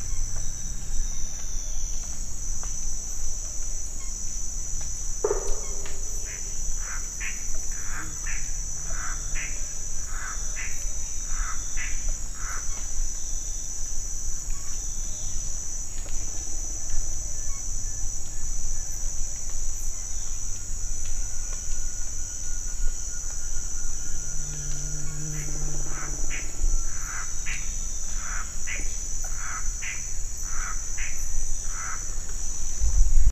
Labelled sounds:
Grey Antbird (Cercomacra cinerascens)
- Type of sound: song